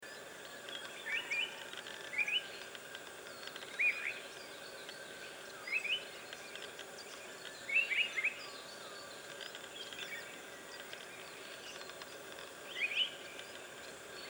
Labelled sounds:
Yellow-browed Bulbul (Acritillas indica)
- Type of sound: call
- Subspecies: indica
- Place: Mhadei Wildlife Sanctuary, North Goa, Goa, India
- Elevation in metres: 110
- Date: 2014-06-09 11:00
- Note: Was the recording modified significantly? No Habitat: Wet Evergreen Forest, with bamboo grooves inter dispersed